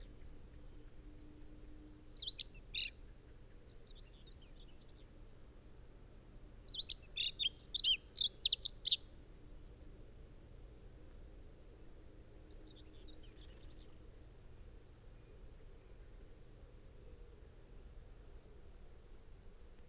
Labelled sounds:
Dunnock (Prunella modularis)
- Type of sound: song
- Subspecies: occidentalis
- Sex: male
- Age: adult
- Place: Ryedale District, (near Helperthorpe), North Yorkshire, England, United Kingdom
- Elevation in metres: 80
- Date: 2021-07-26 05:48